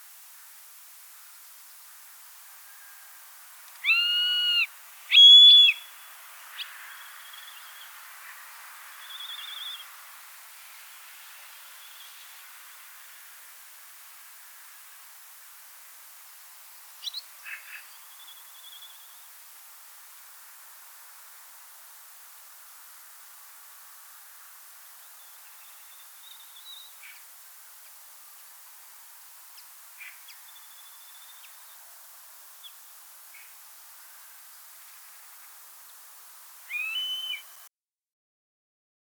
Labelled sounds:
Common Buzzard (Buteo buteo)
- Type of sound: call